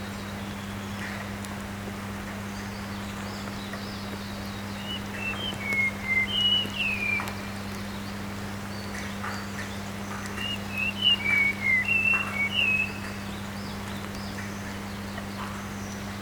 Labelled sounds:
White-throated Rock Thrush (Monticola gularis)
- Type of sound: song